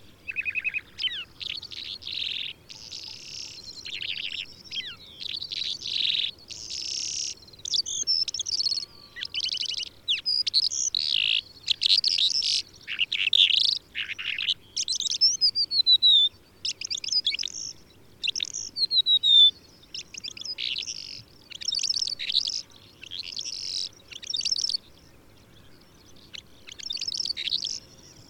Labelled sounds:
Mediterranean Short-toed Lark (Alaudala rufescens)
- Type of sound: call, song
- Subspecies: apetzii
- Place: Tierra de Trujillo (near Trujillo), Cáceres, Extremadura, Spain
- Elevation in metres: 300
- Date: 2006-03-30 12:00
- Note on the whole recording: Acoustic ID by Per Alström